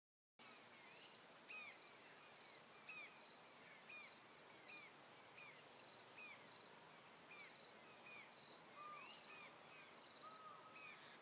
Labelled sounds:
Brown Jay (Psilorhinus morio)
- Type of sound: call
- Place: Monterrey, Monterrey, Nuevo León, Mexico
- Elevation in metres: 650
- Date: 2017-08-13 07:00